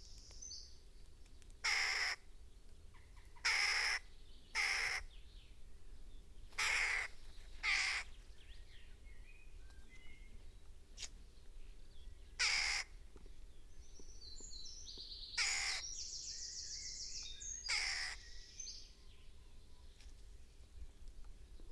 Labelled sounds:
Western Jackdaw (Coloeus monedula)
- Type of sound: call